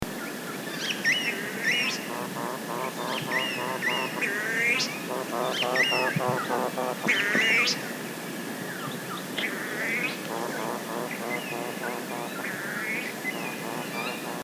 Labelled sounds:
New Guinea Woodcock (Scolopax rosenbergii)
- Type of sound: flight call, song
- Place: Papua Barat, top of Baliem Valley, Lake Habbema trek, Indonesia
- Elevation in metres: 3300
- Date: 2013-07-22 18:04
- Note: Same bird as XC204012